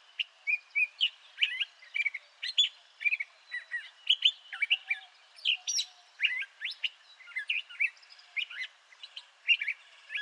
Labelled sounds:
Curve-billed Thrasher (Toxostoma curvirostre)
- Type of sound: song